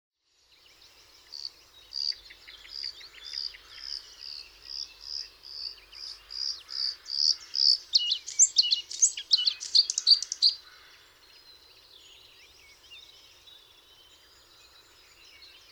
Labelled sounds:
Bluethroat (Luscinia svecica)
- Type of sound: song
- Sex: male
- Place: Willebroek, Antwerpen, Vlaanderen, Belgium
- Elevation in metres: 0
- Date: 2021-04-28 07:00